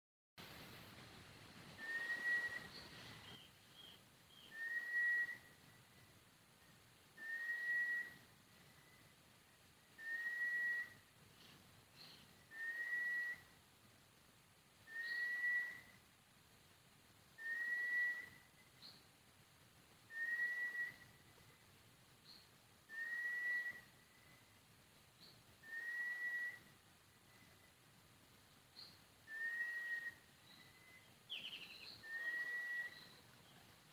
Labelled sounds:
Bicolored Antpitta (Grallaria rufocinerea)
- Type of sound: song
- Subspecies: rufocinerea
- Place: R. N. Rio Blanco, Caldas, Colombia
- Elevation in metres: 2200
- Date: 2016-04-14 11:30